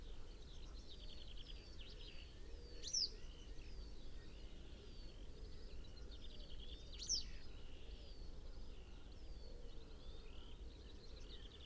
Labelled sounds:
Western Yellow Wagtail (Motacilla flava)
- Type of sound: call, flight call
- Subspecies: flavissima
- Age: adult
- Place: Ryedale District, (near Helperthorpe), North Yorkshire, England, United Kingdom
- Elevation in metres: 80
- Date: 2020-06-22 08:34